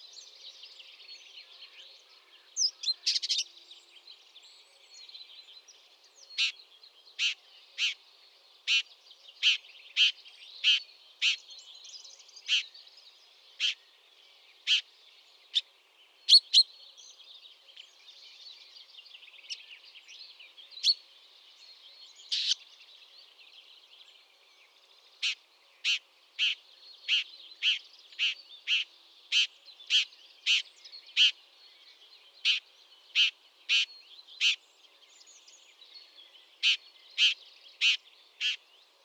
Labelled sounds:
Red-backed Shrike (Lanius collurio)